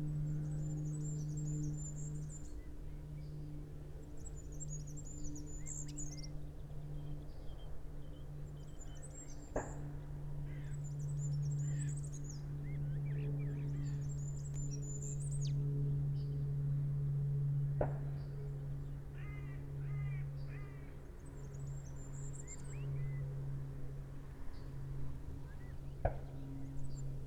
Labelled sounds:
Goldcrest (Regulus regulus)
- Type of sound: song